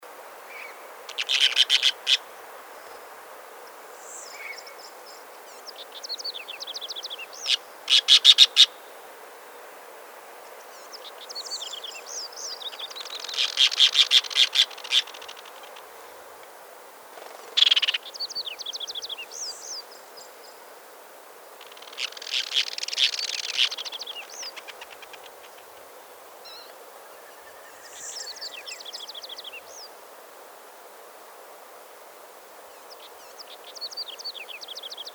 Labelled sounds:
Striated Earthcreeper (Geocerthia serrana)
- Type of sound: call
- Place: Runatullo, Junín, Peru
- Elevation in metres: 3850
- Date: 2008-05-03 06:52
- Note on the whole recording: Calls from a pair. Response to playback